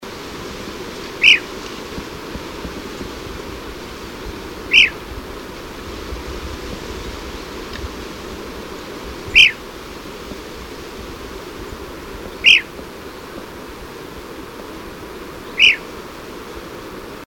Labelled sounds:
White-crested Elaenia (Elaenia albiceps)
- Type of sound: call
- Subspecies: griseigularis
- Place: Cotopaxi: sw-slope Volcán Iliniza, Ecuador
- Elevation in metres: 3000
- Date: 1990-10-17